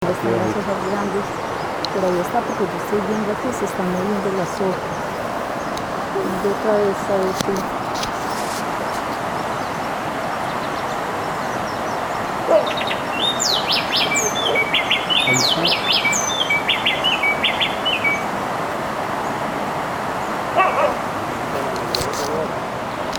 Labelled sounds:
Bay Wren (Cantorchilus nigricapillus)
- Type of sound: song
- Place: Quebrada Campeón, Fresno, Tolima, Colombia
- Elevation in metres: 1600
- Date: 2016-07-28 07:00
- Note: A duet. In riparian vegetation